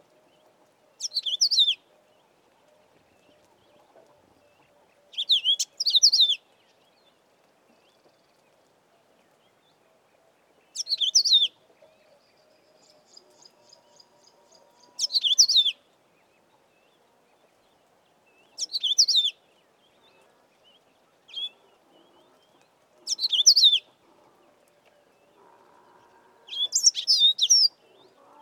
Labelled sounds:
Yellow-fronted Canary (Crithagra mozambica)
- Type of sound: song